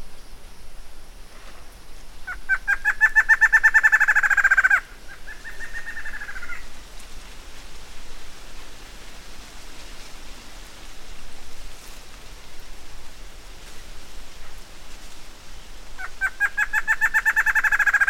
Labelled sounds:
Chestnut-backed Antshrike (Thamnophilus palliatus)